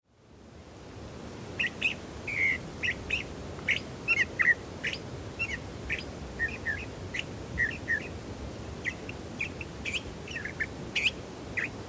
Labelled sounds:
California Thrasher (Toxostoma redivivum)
- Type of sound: song
- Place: Mount Diablo, Contra Costa County, CA, United States
- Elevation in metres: 1200
- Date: 2020-03-19 10:00
- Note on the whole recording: Recorded from Summit Road. The thrasher was singing from within dense chamise chaparral in bright sun at the edge of a dense cloud that cover the summit